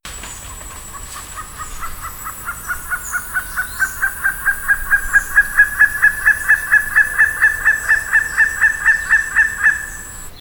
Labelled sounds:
Grey-headed Kite (Leptodon cayanensis)
- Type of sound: song
- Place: Pipeline Road, Soberania National Park, Panama
- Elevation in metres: 70
- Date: 2017-03-09 09:22
- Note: Kite sang about 100 m away, so I played a recording (XC31899) and he came in, perched on a branch in the mid-upper canopy, called once, then moved on